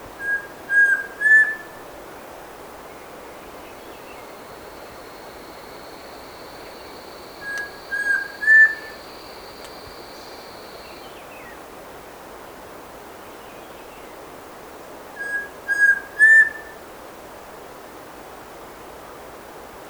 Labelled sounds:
Rusty-tinged Antpitta (Grallaria przewalskii)
- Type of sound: song